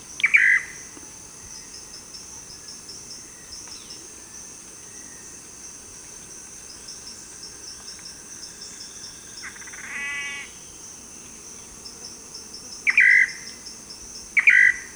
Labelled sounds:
Blue-backed Manakin (Chiroxiphia pareola)
- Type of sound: call